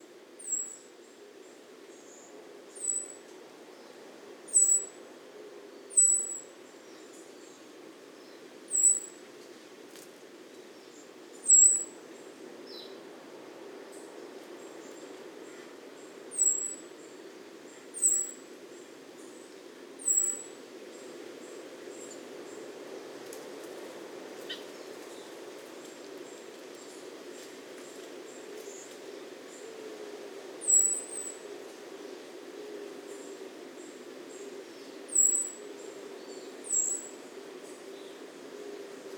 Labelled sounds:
White-breasted Thrasher (Ramphocinclus brachyurus)
- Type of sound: alarm call
- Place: near Praslin, St Lucia
- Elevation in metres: 20
- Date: 2005-07-17 07:30